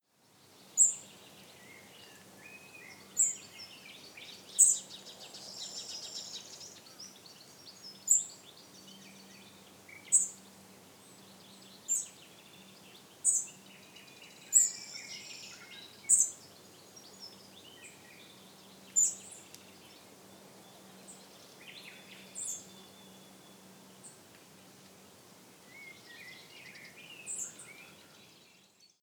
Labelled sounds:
Spotted Flycatcher (Muscicapa striata)
- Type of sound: song
- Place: Roquefort-des-Corbières, Aude, Occitanie, France
- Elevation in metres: 70
- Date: 2020-05-22 11:50
- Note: In a small mediterranean pine woodland in the middle of Les Corbières vineyard. High-pass filtered (500Hz, 6dB)